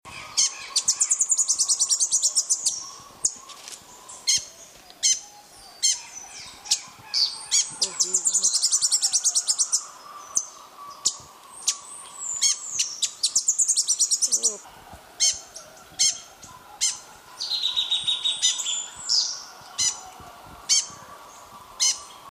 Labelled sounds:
Rufous-headed Tanager (Hemithraupis ruficapilla)
- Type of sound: song
- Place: Viçosa, Minas Gerais, Brazil
- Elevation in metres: 800
- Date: 2013-07-16 09:00